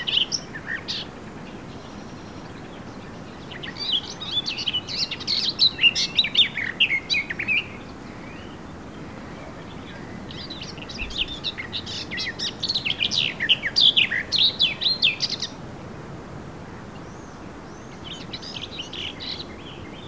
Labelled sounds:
Eurasian Blackcap (Sylvia atricapilla)
- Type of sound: song